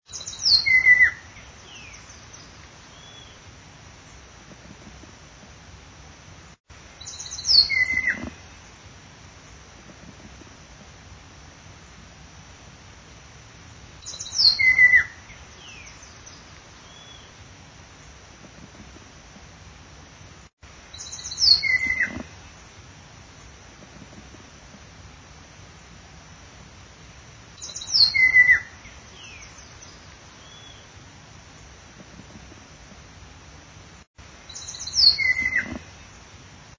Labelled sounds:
Grey-breasted Wood Wren (Henicorhina leucophrys)
- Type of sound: song
- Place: La Pola Hojas anchas - Quindío, Colombia
- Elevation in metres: 1500
- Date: 2021-06-12 09:00